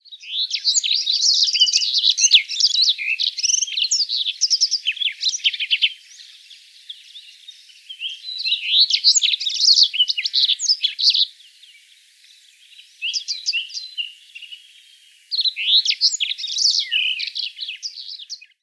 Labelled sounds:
Yellow Canary (Crithagra flaviventris)
- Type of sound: song
- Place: Klerksdorp, Southern DC, North West, South Africa
- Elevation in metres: 1500
- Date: 2019-09-14 09:00